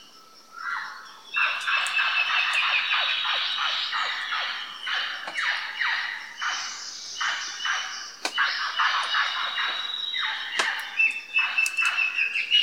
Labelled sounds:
Manicore Warbling Antbird (Hypocnemis rondoni)
- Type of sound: song